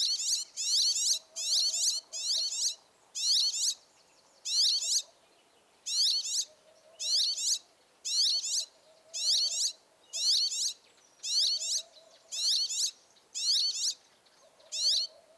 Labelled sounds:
Rock Sparrow (Petronia petronia)